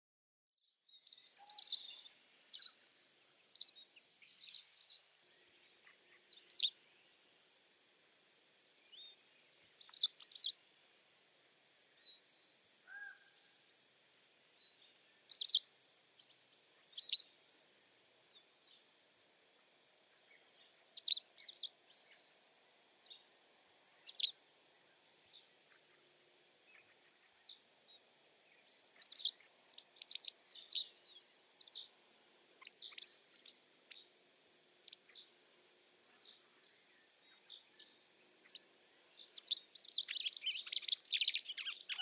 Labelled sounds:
White Wagtail (Motacilla alba)
- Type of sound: song
- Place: Helgøya, Ringsaker, Hedmark, Norway
- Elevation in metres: 280
- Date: 2016-04-17 16:35